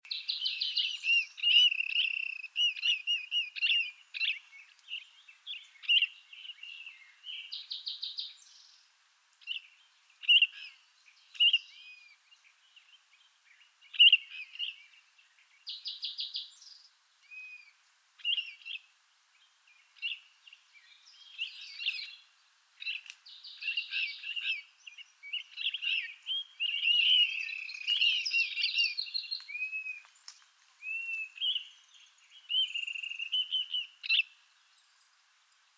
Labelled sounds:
Dusky-capped Flycatcher (Myiarchus tuberculifer)
- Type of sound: call, interaction calls
- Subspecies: olivascens
- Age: adult
- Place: South Fork Cave Creek Canyon, Chiricahua Mountains, Cochise County, Arizona, United States
- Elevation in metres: 1600
- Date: 2020-04-28 08:01
- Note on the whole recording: intense, lengthy interactions, presumably pair formation or maintenance of the pair against an interloper; generally three birds, four at one point, generally one apart as two others chased or were close to each other, interacting vocally; I had to follow them initially, eventually found a center point to circle of their activities as they chased/moved farther away, up to 50 m through the canopy of oaks or the interior of pines, before returning and recomposing the grouping; the bird that was not physically involved, but 'hanging out' watching, was as vocally involved as any, and I focused on it at times, especially when the others got too far away; while much chasing, only occasional physical contact; intervals altered at 0:40, 1:20, 4:54, 22:40, 23:55, 25:38 [now divided into two recordings at 18:12]; other recording is XC593548